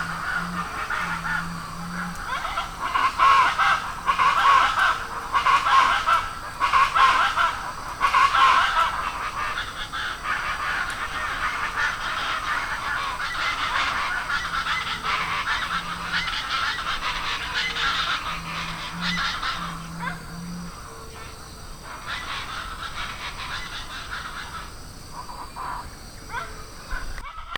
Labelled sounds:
Chaco Chachalaca (Ortalis canicollis)
- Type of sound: call